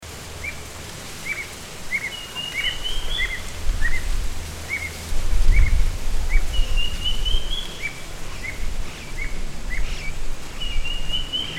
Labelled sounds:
Lesser Necklaced Laughingthrush (Garrulax monileger)
- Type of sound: call
- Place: hillslope nr Kaziranga NP, India
- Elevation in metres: 200
- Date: 2012-04-16 14:55